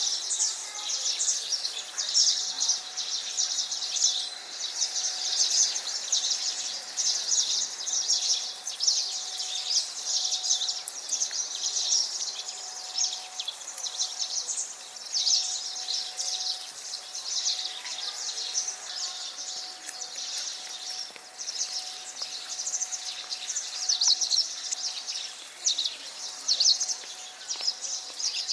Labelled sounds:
House Sparrow (Passer domesticus)